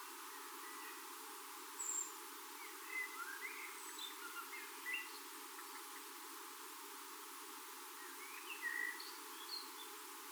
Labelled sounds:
Common Blackbird (Turdus merula)
- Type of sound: song
- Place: Bobingen / Schwettinger -in Bayern, Germany
- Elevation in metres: 516
- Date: 2018-07-10